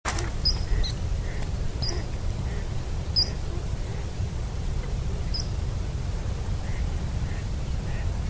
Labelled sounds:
Three-banded Plover (Charadrius tricollaris)
- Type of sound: alarm call
- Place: Langvlei, Wilderness, S Cape, South Africa
- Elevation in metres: 2